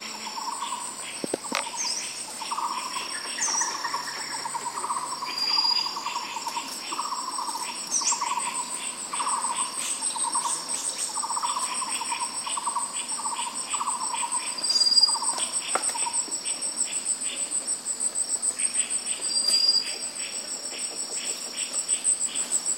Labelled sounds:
Asian Stubtail (Urosphena squameiceps)
- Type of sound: song
- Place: Douliu City, Yunlin County, Taiwan Province, Taiwan
- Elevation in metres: 220
- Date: 2015-03-22 07:00